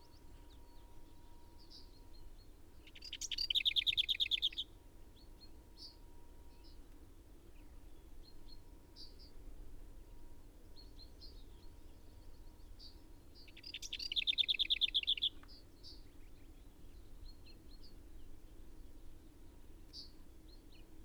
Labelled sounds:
Lesser Whitethroat (Curruca curruca)
- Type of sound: song